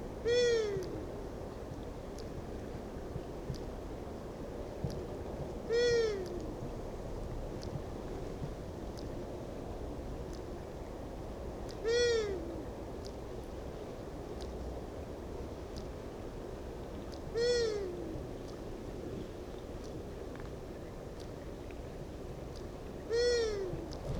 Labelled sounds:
Long-eared Owl (Asio otus)
- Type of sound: song